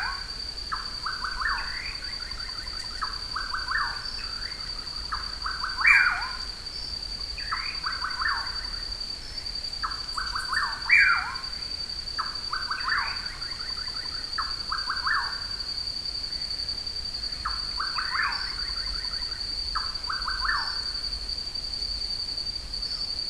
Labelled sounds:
Pauraque (Nyctidromus albicollis)
- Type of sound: song